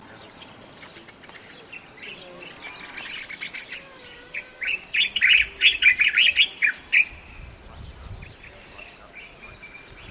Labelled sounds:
Common Bulbul (Pycnonotus barbatus)
- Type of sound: call
- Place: Sidi Binzarne, Province de Chtouka Ait Baha, Souss Massa, Morocco
- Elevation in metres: 0
- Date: 2017-04-10 09:00